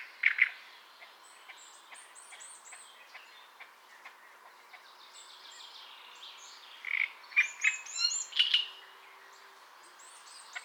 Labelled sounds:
Great Reed Warbler (Acrocephalus arundinaceus)